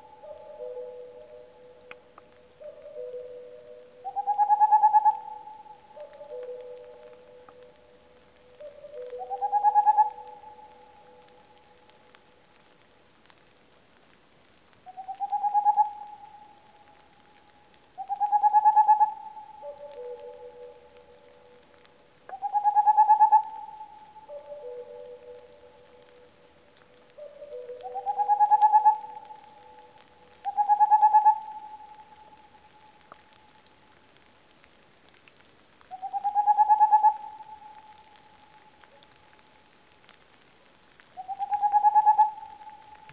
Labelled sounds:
Boreal Owl (Aegolius funereus)
- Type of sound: song